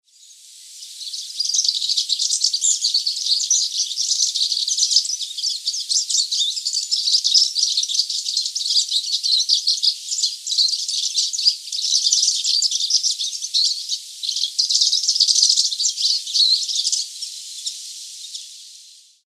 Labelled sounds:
Black-chinned Siskin (Spinus barbatus)
- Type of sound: song
- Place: Cartagena, San Antonio, V Region, Chile
- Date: 2001-07-21